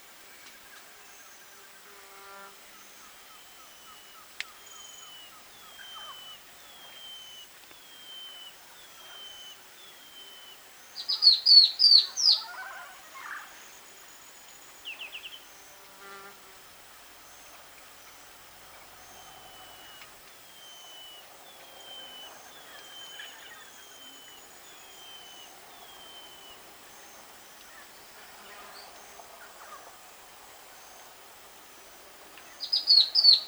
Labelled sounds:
Black-throated Antbird (Myrmophylax atrothorax)
- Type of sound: song